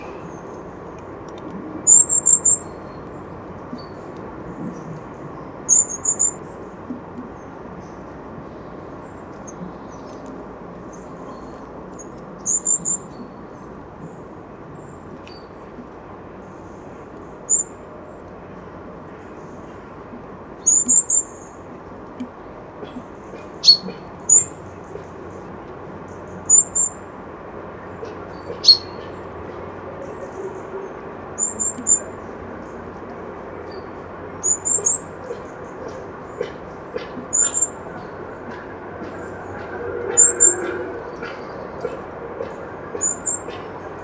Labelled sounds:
Common Firecrest (Regulus ignicapilla)
- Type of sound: call
- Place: Parc de l'Oisilliere (near Château-Gontier-sur-Mayenne), Mayenne, Pays de la Loire, France
- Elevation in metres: 40
- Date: 2021-11-26 09:00